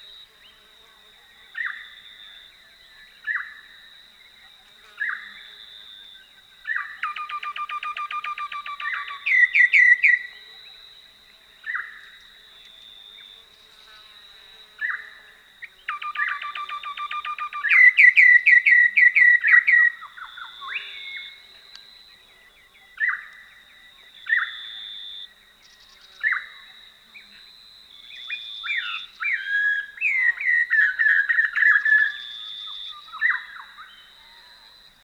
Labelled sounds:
Spiny-cheeked Honeyeater (Acanthagenys rufogularis)
- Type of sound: song